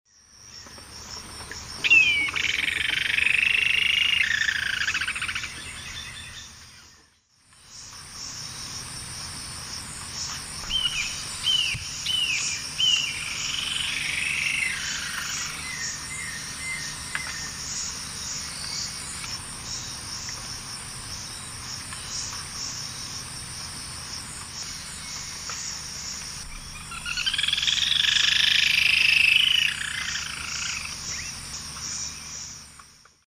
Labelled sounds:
White-eared Jacamar (Galbalcyrhynchus leucotis)
- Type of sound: call, song
- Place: Sucumbíos: 'Sacha Lodge', n bank Río Napo, Ecuador
- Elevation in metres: 220